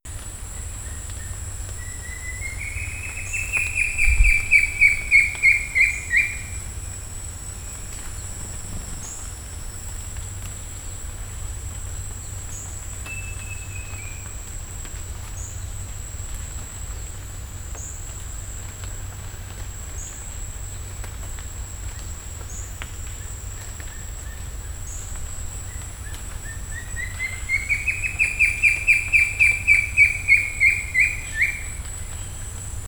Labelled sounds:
Cocoa Woodcreeper (Xiphorhynchus susurrans)
- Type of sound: song
- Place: Pipeline Road, Soberania National Park, Panama
- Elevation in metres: 70
- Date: 2017-06-28 07:45
- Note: Recording was normalized to -3 dB